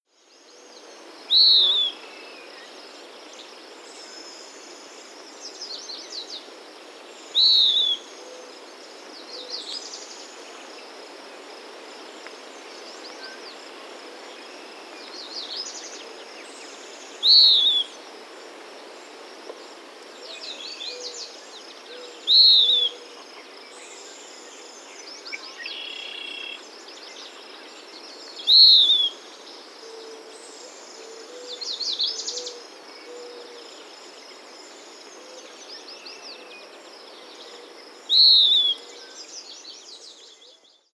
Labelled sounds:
Western Wood Pewee (Contopus sordidulus)
- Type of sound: song
- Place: Porcupine Creek, 6 km E of St. Marie, Valley County, Montana, United States
- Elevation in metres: 750
- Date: 2015-06-21